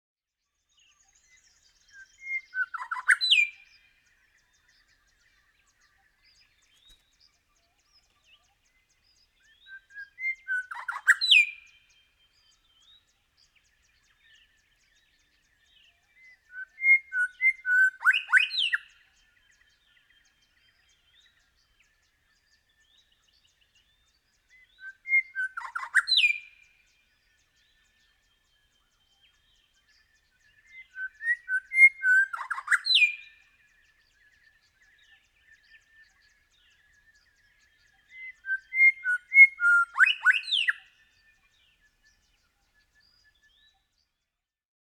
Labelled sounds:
Grey Shrikethrush (Colluricincla harmonica)
- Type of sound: song
- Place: Nombinnie Nature Reserve, New South Wales, Australia
- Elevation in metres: 160
- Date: 2021-10-05 07:30